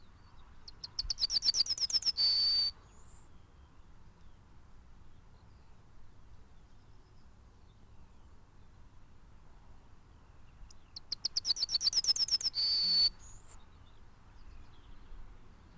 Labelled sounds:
Corn Bunting (Emberiza calandra)
- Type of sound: imitation, song, mimicry/imitation
- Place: Slag heap of Buštěhrad, Kladno District, Central Bohemian Region, Czech Republic
- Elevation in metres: 360
- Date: 2012-04-26 11:00